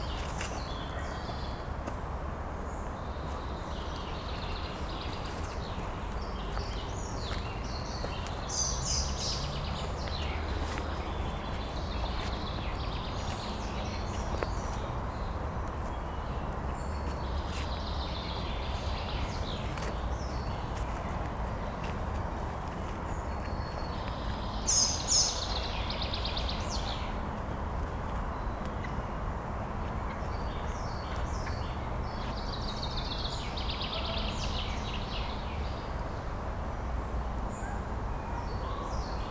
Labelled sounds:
Common Blackbird (Turdus merula)
- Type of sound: call